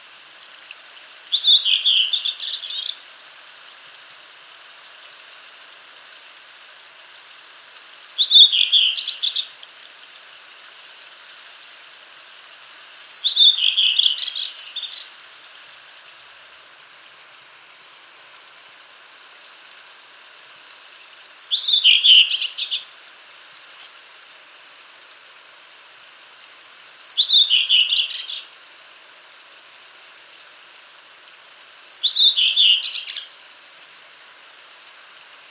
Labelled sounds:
Redwing (Turdus iliacus)
- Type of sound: song
- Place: Bakkejord, Tromsø, Norway
- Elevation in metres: 50
- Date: 2012-05-22 23:30